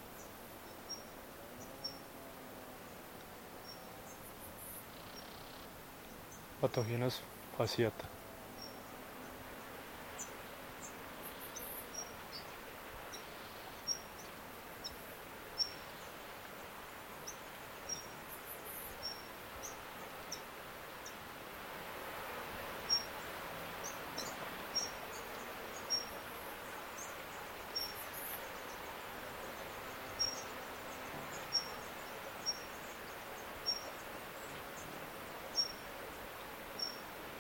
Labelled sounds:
Bluish Flowerpiercer (Diglossa caerulescens)
- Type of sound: call